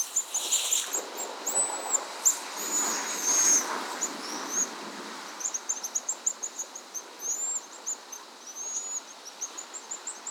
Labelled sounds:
Pigeon Guillemot (Cepphus columba)